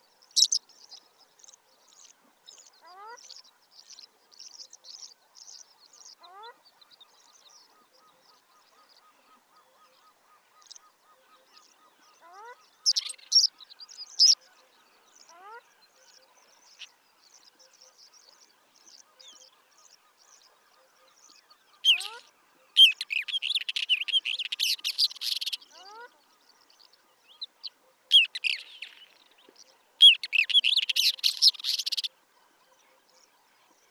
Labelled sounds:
Isabelline Wheatear (Oenanthe isabellina)
- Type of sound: song